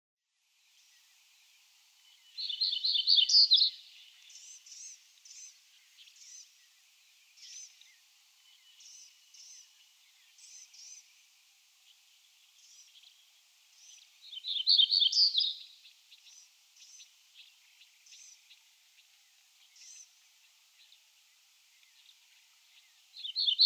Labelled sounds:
Black-throated Grey Warbler (Setophaga nigrescens)
- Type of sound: song
- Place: Little Firehole Road, Flaming Gorge NRA, Wyoming, United States
- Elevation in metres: 2100
- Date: 2013-05-17 08:39